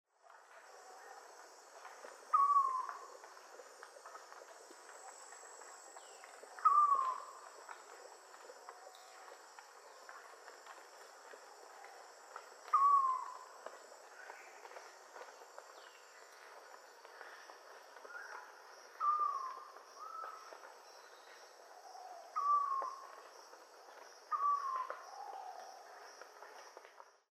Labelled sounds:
Screaming Piha (Lipaugus vociferans)
- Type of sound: call
- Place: ARCC, Madre de Dios, Peru
- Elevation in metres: 240
- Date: 2013-03-04 16:20